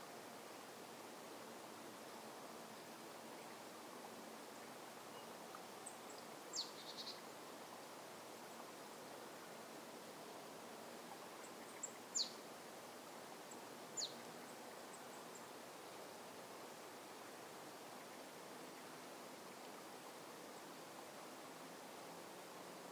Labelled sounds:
Marsh Tit (Poecile palustris)
- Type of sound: call